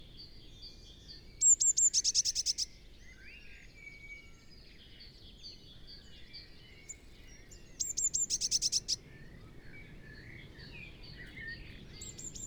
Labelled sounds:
Eurasian Blue Tit (Cyanistes caeruleus)
- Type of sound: song
- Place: Ryedale District (near Helperthorpe), North Yorkshire, England, United Kingdom
- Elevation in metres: 80
- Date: 2015-05-11 04:47